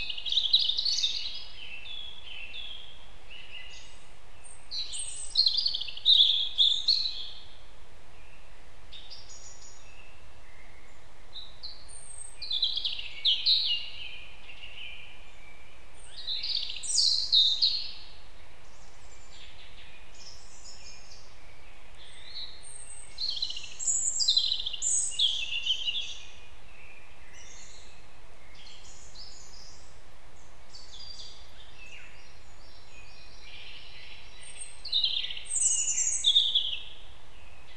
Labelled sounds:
European Robin (Erithacus rubecula)
- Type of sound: song